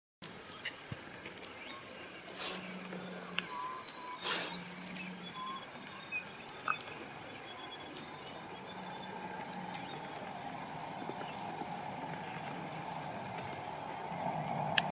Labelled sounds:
New Zealand Fernbird (Poodytes punctatus)
- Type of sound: call, song
- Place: Kawakawa, Far North District, Northland, New Zealand
- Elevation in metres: 0
- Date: 2022-10-25 06:30
- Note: Lots of Fernbirds vocalizing here in the hour around sunrise in rows of mangroves lining side of road passing through rush-saltmarsh. Mild noise filter. The soft simple whistles around the 7-second mark are also a Fernbird